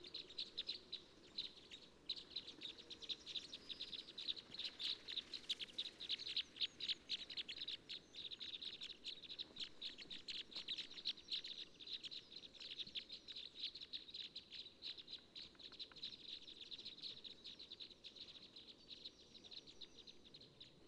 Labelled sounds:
Red Crossbill (Loxia curvirostra)
- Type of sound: flight call
- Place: Werdauer Forst, Sachsen, Germany
- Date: 2017-07-14
- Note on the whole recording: type D, type X, type A